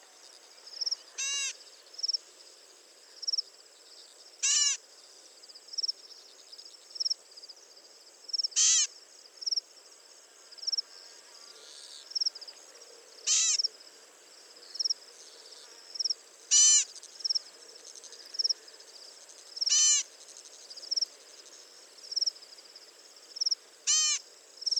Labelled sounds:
Golden-headed Cisticola (Cisticola exilis)
- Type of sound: call
- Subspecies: courtoisi
- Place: Robin's Nest, New Territories, Hong Kong, China
- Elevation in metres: 430
- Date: 2008-04-16 08:30
- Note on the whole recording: At 20m distance in grassland. Low cut filter at 500Hz, normalised